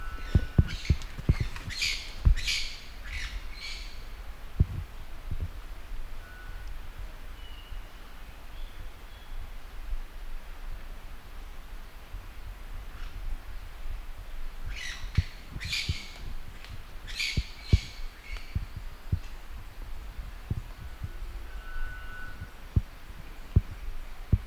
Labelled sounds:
Fiery-shouldered Parakeet (Pyrrhura egregia)
- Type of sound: call, flight call
- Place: Mount Ayanganna, Cuyuni-Mazaruni, Guyana
- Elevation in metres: 1600
- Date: 2014-03-30 09:30
- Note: multiple birds perched then flying away